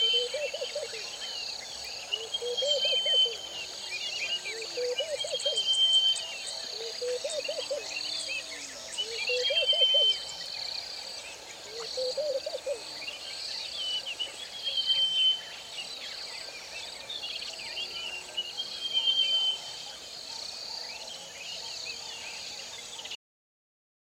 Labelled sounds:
Orange-breasted Bushshrike (Chlorophoneus sulfureopectus)
- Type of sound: call